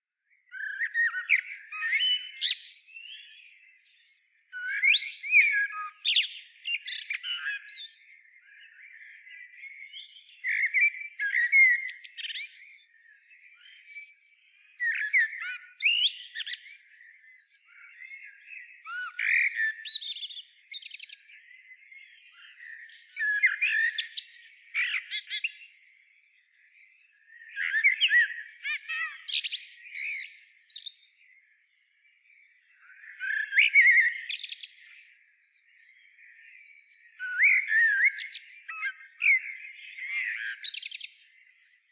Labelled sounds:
Common Blackbird (Turdus merula)
- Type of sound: song
- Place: Essen-Werden, Ruhrgebiet, Nordrhein-Westfalen, Germany
- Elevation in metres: 110
- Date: 2016-06-18 04:28